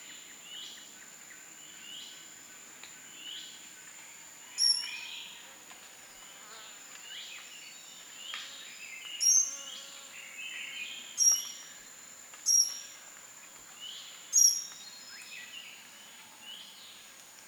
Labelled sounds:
Oriental Dwarf Kingfisher (Ceyx erithaca)
- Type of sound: call